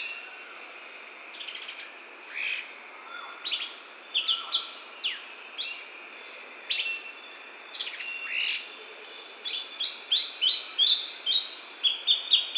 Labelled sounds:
Moustached Babbler (Malacopteron magnirostre)
- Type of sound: song
- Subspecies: magnirostre
- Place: Tioman, road to Juara, Malaysia
- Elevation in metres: 280
- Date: 2013-09-29 06:54
- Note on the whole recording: Dawn song. Same bird as XC201787, XC201790 - this is an unusual "subsong" made in response to playback